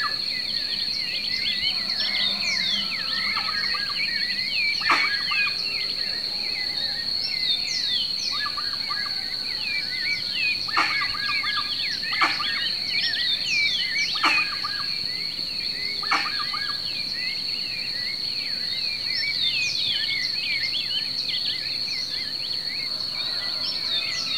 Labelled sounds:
Yungas Guan (Penelope bridgesi)
- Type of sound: call